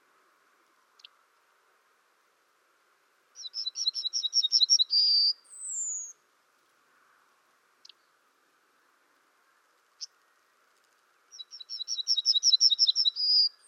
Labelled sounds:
Yellowhammer (Emberiza citrinella)
- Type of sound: song